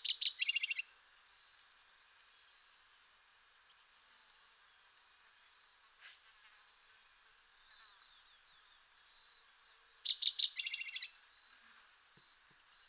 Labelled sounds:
Oaxaca Sparrow (Aimophila notosticta)
- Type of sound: song